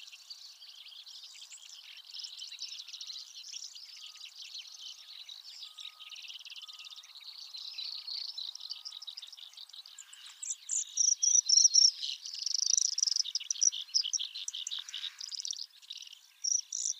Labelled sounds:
Brewer's Sparrow (Spizella breweri)
- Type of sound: song